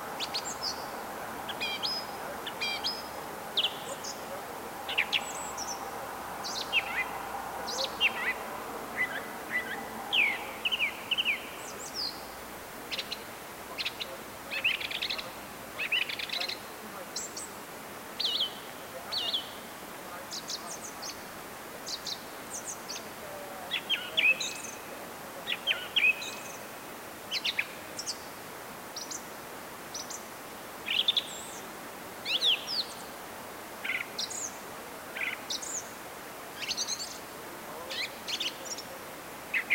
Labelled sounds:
Song Thrush (Turdus philomelos)